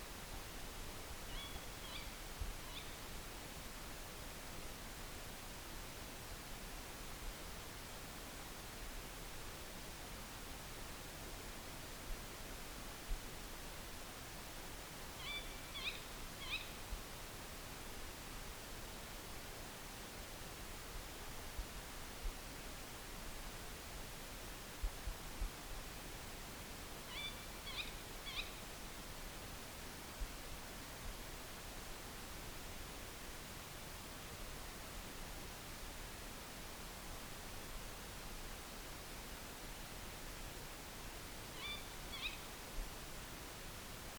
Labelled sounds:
Tawny Owl (Strix aluco)
- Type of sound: call